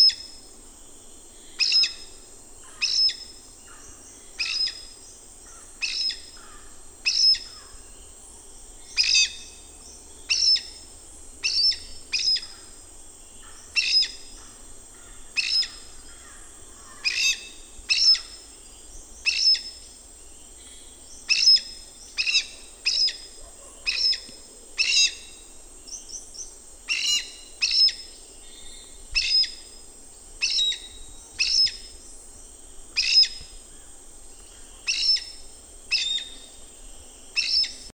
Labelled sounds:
Chestnut-eared Aracari (Pteroglossus castanotis)
- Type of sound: song